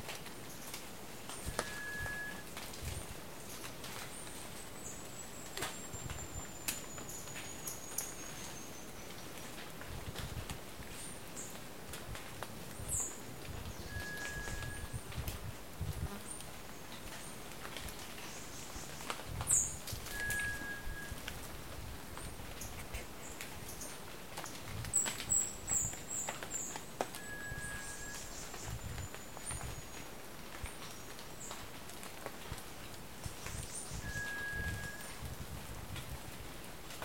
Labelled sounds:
Black Solitaire (Entomodestes coracinus)
- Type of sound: alarm call and song